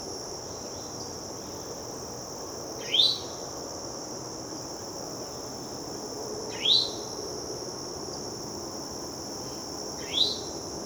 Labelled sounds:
Eastern Towhee (Pipilo erythrophthalmus)